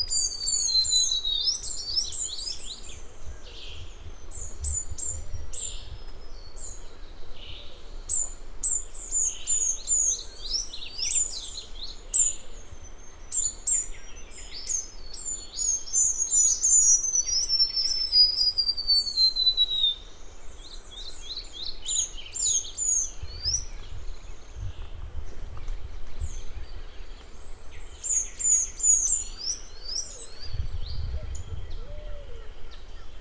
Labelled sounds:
Chestnut-headed Tanager (Thlypopsis pyrrhocoma)
- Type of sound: song